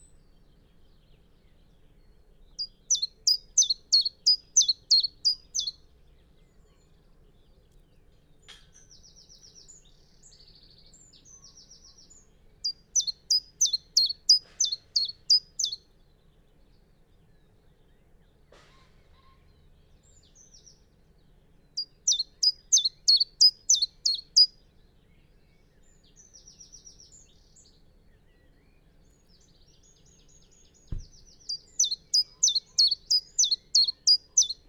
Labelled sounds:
Common Chiffchaff (Phylloscopus collybita)
- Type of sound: song
- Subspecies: collybita
- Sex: male
- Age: adult
- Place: Ryedale District (near West Lutton), North Yorkshire, England, United Kingdom
- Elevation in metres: 110
- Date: 2024-04-10 06:09